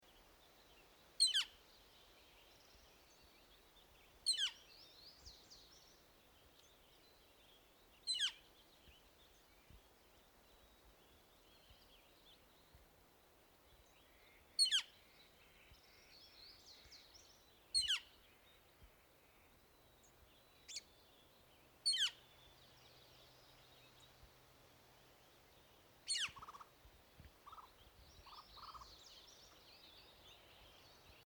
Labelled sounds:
Northern Flicker (Colaptes auratus)
- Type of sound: call
- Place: Mt. Haggin WMA - German Gulch access, Silver Bow County, Montana, United States
- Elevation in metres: 1700
- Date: 2013-06-11 09:26
- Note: Natural calls from a Red-shafted male perched on a snag near its nest cavity. "Klear" and bubbly calls. Recording not modified